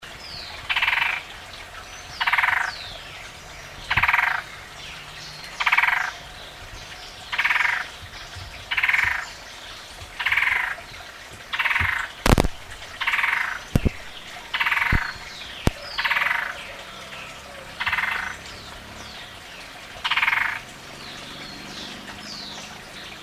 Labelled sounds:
Slaty Spinetail (Synallaxis brachyura)
- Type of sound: song
- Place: PNN Cueva de los Guácharos, Acevedo, Huila, Colombia
- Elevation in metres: 2000
- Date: 2013-11-02 11:00